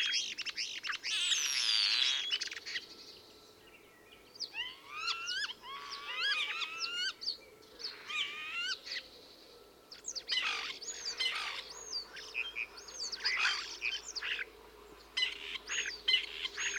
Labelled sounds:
Common Starling (Sturnus vulgaris)
- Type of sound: song